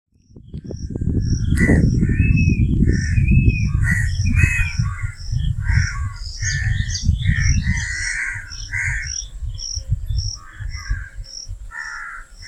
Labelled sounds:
Grey-bellied Cuckoo (Cacomantis passerinus)
- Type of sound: call, song
- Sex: male
- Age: adult
- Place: Tikor, City Haat, Paba Upazila (near Rajshahi), Rajshahi District, Rajshahi Division, Bangladesh
- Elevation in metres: 10
- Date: 2021-07-09 15:00